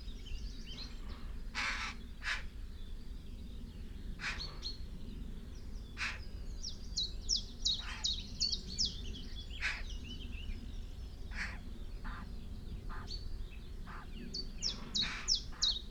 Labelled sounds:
Carrion Crow (Corvus corone)